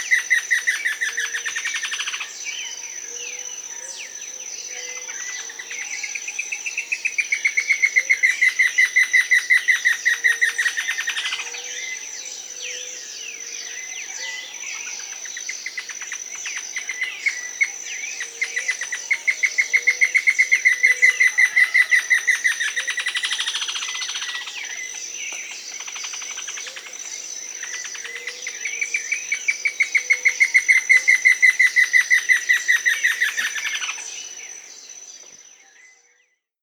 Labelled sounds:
Straight-billed Woodcreeper (Dendroplex picus)
- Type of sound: song